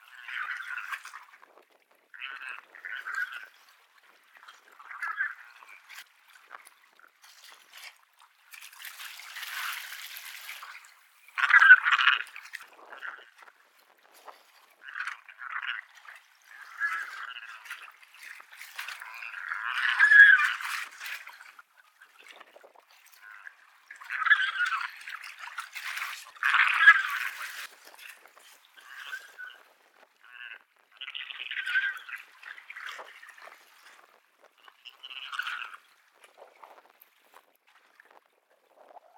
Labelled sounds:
Wandering Albatross (Diomedea exulans)
- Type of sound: call
- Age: adult
- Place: Kaikōura, Canterbury, New Zealand
- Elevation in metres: 0
- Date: 2022-12-07 07:30
- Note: Calls from single individual while feeding on bait off the back of boat. Several louder higher-pitched calls from the Albatross with background calls from three Giant Petrels. Albatross calls and then snaps at the Petrels to drive them away from floating bait